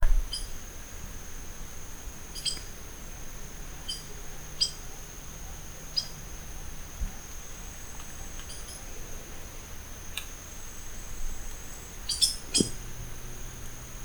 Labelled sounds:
Blue-black Grosbeak (Cyanoloxia cyanoides)
- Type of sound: call
- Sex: female, male
- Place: Torti, San Francisco Nature Reserve, Panama
- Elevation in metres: 320
- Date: 2017-02-09 17:02
- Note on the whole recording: This pair foraged past me, voicing contact calls all the time. They got to within about 12 m of me